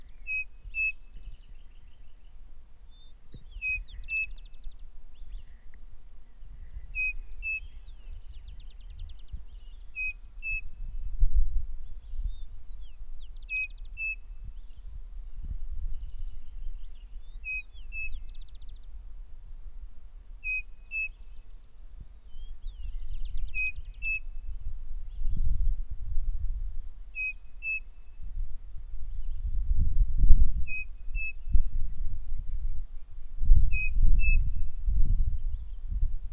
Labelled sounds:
Striped Cuckoo (Tapera naevia)
- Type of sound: song
- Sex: male
- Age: adult
- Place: Canaã dos Carajás, State of Pará, Brazil
- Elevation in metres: 750
- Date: 2023-09-25 16:50